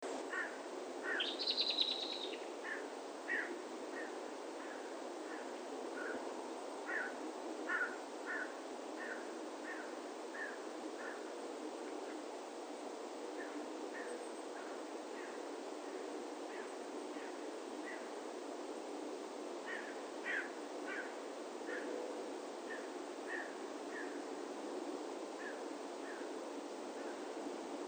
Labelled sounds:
Carrion Crow (Corvus corone)
- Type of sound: call
- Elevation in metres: 190
- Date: 2016-10-29 09:30